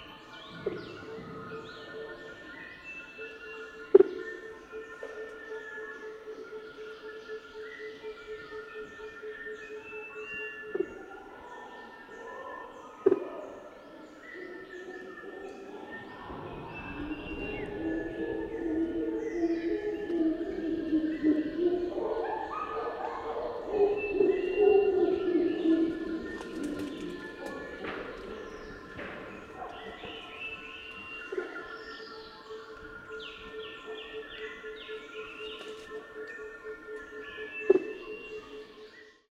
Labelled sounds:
Green-breasted Pitta (Pitta reichenowi)
- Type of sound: display